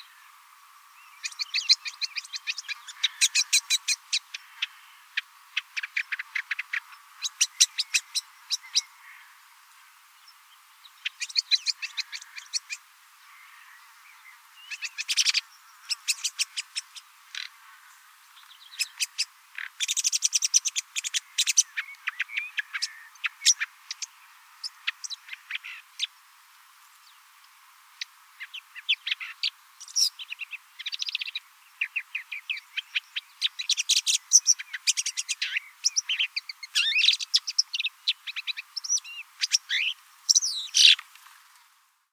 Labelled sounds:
Red-backed Shrike (Lanius collurio)
- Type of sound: song